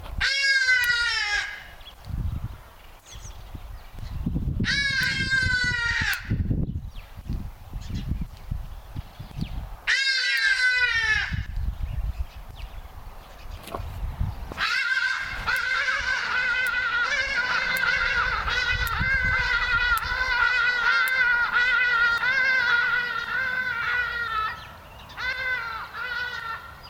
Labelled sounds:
Hadada Ibis (Bostrychia hagedash)
- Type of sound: alarm call, call
- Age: adult
- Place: Fleurdal, Bloemfontein, Free State, South Africa
- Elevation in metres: 1400
- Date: 2020-03-27 12:30